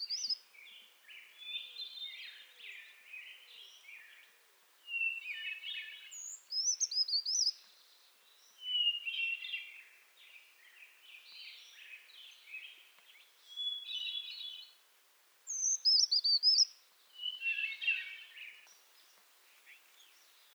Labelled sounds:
Brown Creeper (Certhia americana)
- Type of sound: song